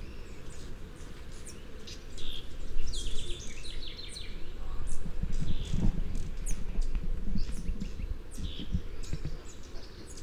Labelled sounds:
Ruby-topaz Hummingbird (Chrysolampis mosquitus)